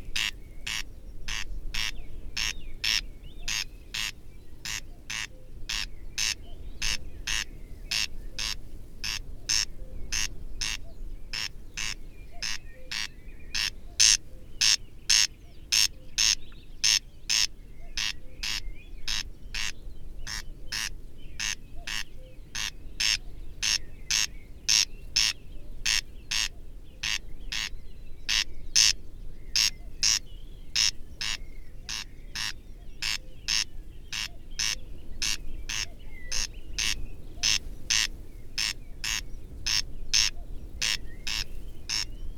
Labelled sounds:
Corn Crake (Crex crex)
- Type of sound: song